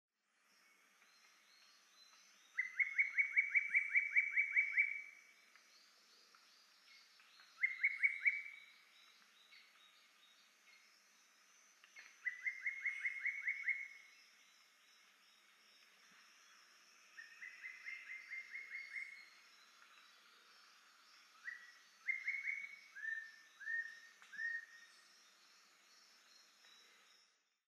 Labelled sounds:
White-eyed Attila (Attila bolivianus)
- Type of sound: call
- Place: ARCC, Madre de Dios, Peru
- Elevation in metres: 240
- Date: 2013-03-05 06:29